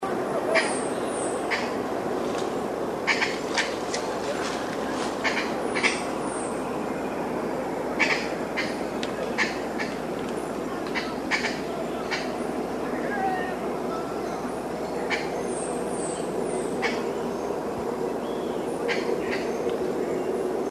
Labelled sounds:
Lettered Aracari (Pteroglossus inscriptus)
- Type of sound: call
- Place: Mata das Cobras, Us. Trapiche, Sirinhaém, Pernambuco, Brazil
- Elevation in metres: 20
- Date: 2006-11-25 05:16